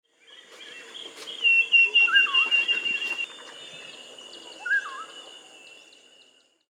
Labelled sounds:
Yellow-throated Cuckoo (Chrysococcyx flavigularis)
- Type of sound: song
- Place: Nsuta Forest, Ghana
- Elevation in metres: 60
- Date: 2017-11-07 09:21